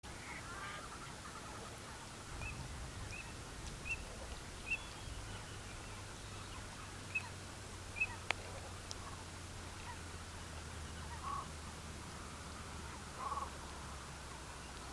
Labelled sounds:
Eurasian Teal (Anas crecca)
- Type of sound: flight call
- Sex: male
- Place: Priyutnoye, Priyutnenskiy rayon, Respublika Kalmykiya, Russian Federation
- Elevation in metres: 20
- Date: 2017-04-14 02:30